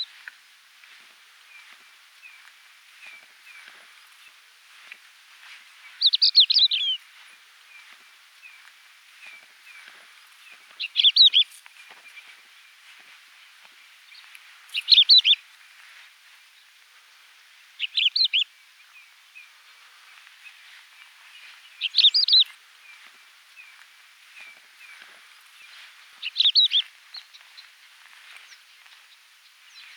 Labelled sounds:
Crested Lark (Galerida cristata)